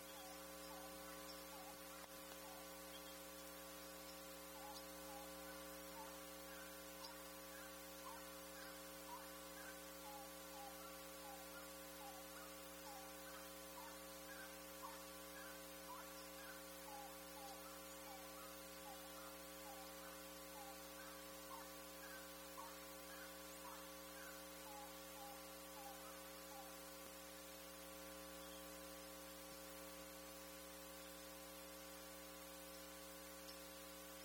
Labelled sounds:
Grey-cowled Wood Rail (Aramides cajaneus)
- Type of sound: song
- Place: Porto Velho, Rondônia, Brazil
- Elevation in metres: 60
- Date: 2022-04-01 17:26
- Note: Varzea flooded forest